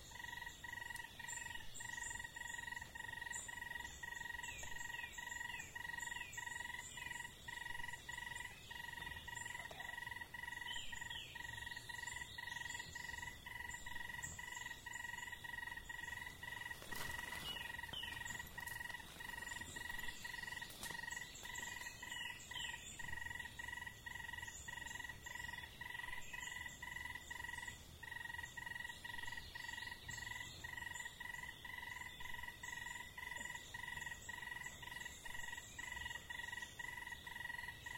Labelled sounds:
Tatama Tapaculo (Scytalopus alvarezlopezi)
- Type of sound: song